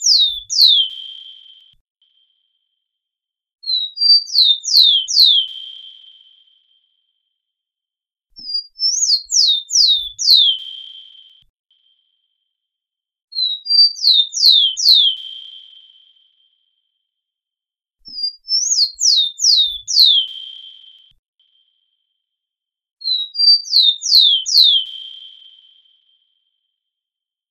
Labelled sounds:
Rufous-collared Sparrow (Zonotrichia capensis)